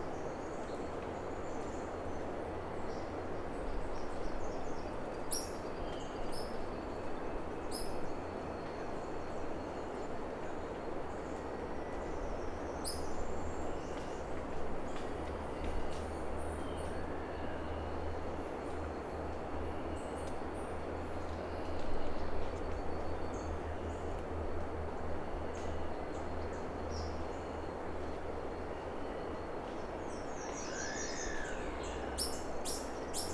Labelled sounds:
Wattled Guan (Aburria aburri)
- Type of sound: song